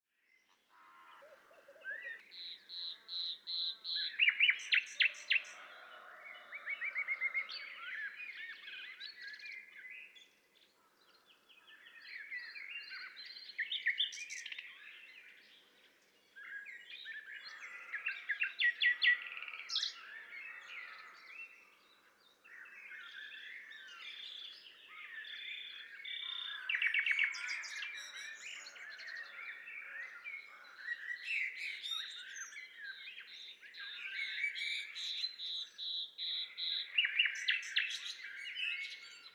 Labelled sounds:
Common Nightingale (Luscinia megarhynchos)
- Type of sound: song
- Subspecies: africana
- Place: Khar Turan National Park (near Biyārjomand), Shahrud, Semnan, Iran
- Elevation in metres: 1100
- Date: 2017-04-19 05:30
- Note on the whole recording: Background Common blackbird subspecies aterrimus and Hooded Crow subspecies sharpii